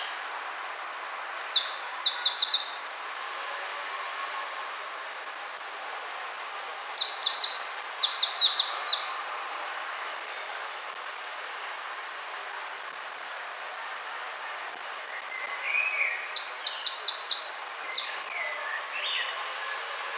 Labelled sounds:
Greenish Warbler (Phylloscopus trochiloides)
- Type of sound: song
- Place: Burgemeester Visserpark (near Alphen aan den Rijn), Alphen aan Den Rijn, Zuid-Holland, Netherlands
- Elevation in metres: 0
- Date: 2011-06-20 10:00